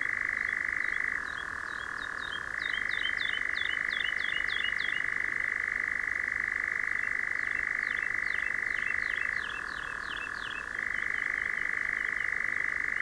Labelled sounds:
European Nightjar (Caprimulgus europaeus)
- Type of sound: song